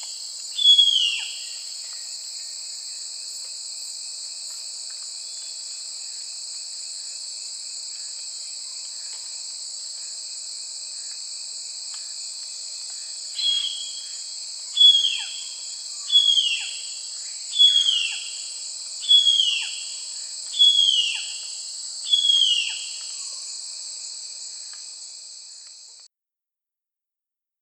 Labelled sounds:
Harpy Eagle (Harpia harpyja)
- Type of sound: begging call